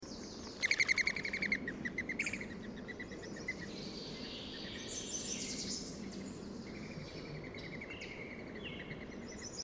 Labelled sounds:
Mourning Dove (Zenaida macroura)
- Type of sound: wings
- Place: Pelee (near Leamington), Essex County, Ontario, Canada
- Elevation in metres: 180
- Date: 2019-05-17 16:30